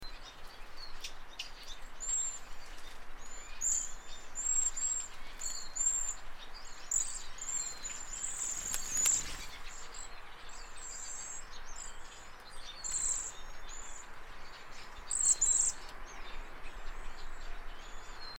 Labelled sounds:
Cedar Waxwing (Bombycilla cedrorum)
- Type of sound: call
- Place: Swan Lake, Victoria, Vancouver Island, BC, Canada
- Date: 2012-10-11 18:00
- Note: eating hawthorn berries Recorded on a Marantz PMD661 recorder using a Sennheiser ME66 microphone